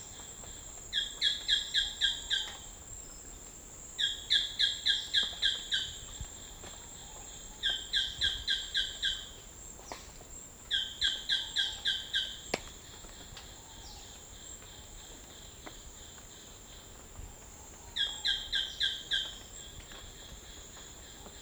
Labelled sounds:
Western Woodhaunter (Automolus virgatus)
- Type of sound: song